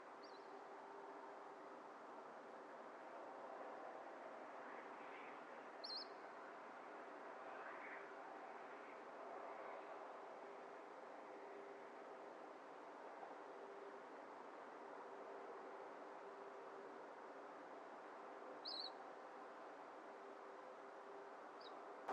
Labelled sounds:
Eurasian Coot (Fulica atra)
- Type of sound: nocturnal flight call
- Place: Lokeren, Oost-Vlaanderen, Vlaanderen, Belgium
- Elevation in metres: 10
- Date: 2020-05-05 00:30
- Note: No idea which species, was following a Common sandpiper